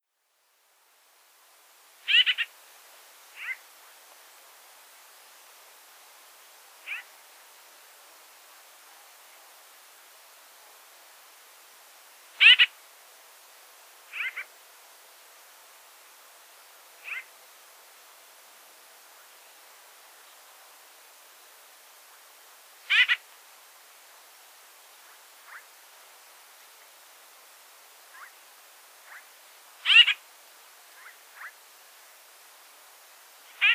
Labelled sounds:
White-winged Grosbeak (Mycerobas carnipes)
- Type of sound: call
- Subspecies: carnipes
- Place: Ili-Alatau national park, Almaty province, Kazakhstan
- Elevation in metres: 2750
- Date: 2014-05-17 16:00